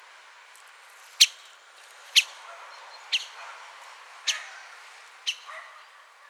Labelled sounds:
Syrian Woodpecker (Dendrocopos syriacus)
- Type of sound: flight call
- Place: Okęcie Business Park 01 (near Warszawa), Warszawa, mazowieckie, Poland
- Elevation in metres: 110
- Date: 2019-03-24 07:00